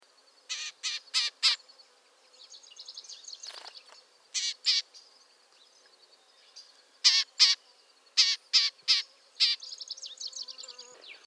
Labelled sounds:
Bell's Vireo (Vireo bellii)
- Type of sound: alarm call
- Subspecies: arizonae
- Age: adult
- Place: Round Valley, Chiricahua Mountains, Cochise Co., Arizona, United States
- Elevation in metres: 1300
- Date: 2020-07-25 07:54